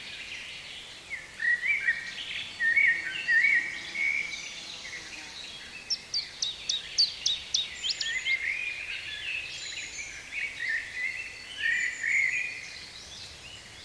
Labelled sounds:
Common Chiffchaff (Phylloscopus collybita)